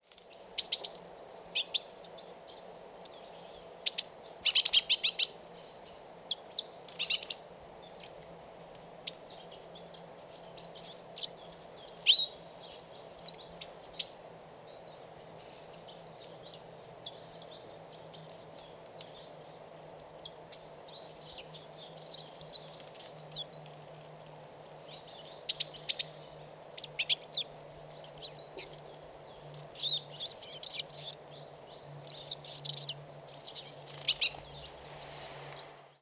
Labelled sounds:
Coal Tit (Periparus ater)
- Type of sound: call
- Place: Çamlıyayla, Mersin, Turkey
- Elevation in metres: 1100
- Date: 2020-12-24 14:45